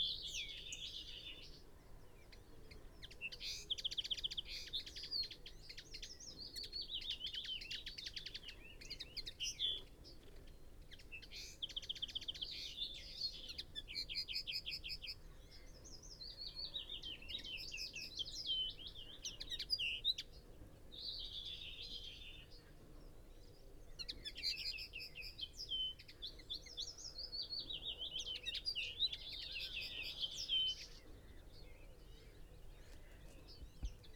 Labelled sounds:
Common Linnet (Linaria cannabina)
- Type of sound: song